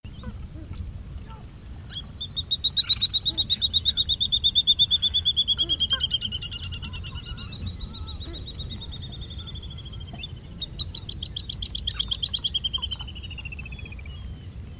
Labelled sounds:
Water Thick-knee (Burhinus vermiculatus)
- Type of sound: call
- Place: Port Elizabeth (near Despatch), Port Elizabeth, Eastern Cape, South Africa
- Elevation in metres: 10
- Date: 2015-03-18 16:30
- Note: Birds seen on a riverbank at dusk on a warm summer's evening